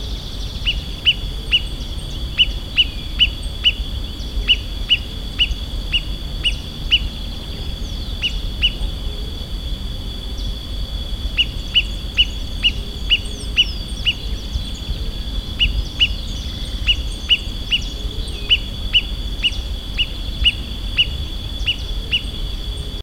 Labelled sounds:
Smoke-colored Pewee (Contopus fumigatus)
- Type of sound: call